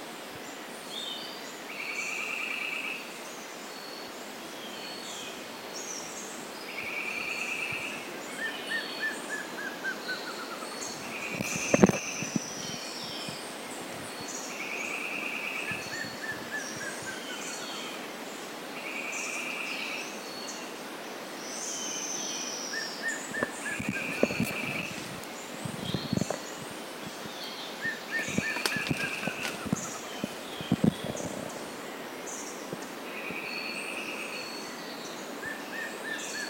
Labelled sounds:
White-crowned Tapaculo (Scytalopus atratus)
- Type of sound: song